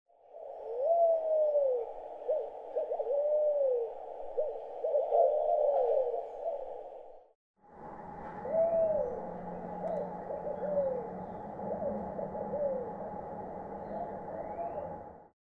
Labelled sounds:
Red-billed Pigeon (Patagioenas flavirostris)
- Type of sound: song
- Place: Mejicanos, San Salvador, San Salvador, El Salvador
- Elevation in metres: 750
- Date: 2013-05-01
- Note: Two recording made on May 1 and Apr 7 2013. Amplified recordings. Recorded at San Ramón, Mejicanos